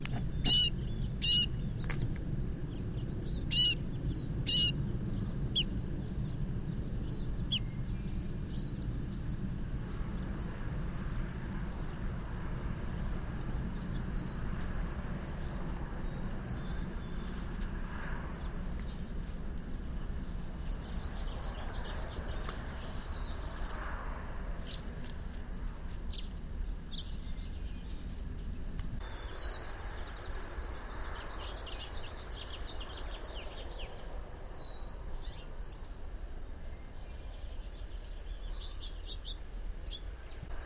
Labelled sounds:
Scaly-breasted Munia (Lonchura punctulata)
- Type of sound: call
- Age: juvenile
- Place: Golf real del mar, Tijuana, Tijuana, Baja California, Mexico
- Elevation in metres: 90
- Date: 2016-10-24 08:00